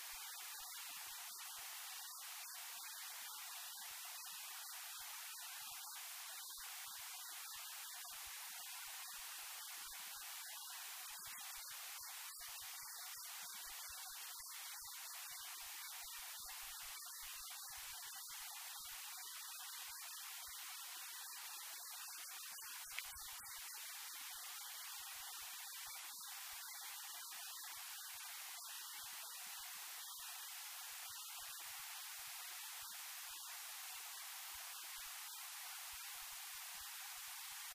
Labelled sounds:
White-backed Stilt (Himantopus melanurus)
- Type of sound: call